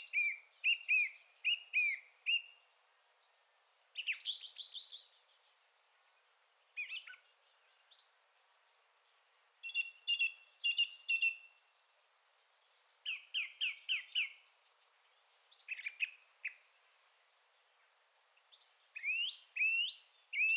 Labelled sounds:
Song Thrush (Turdus philomelos)
- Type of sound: song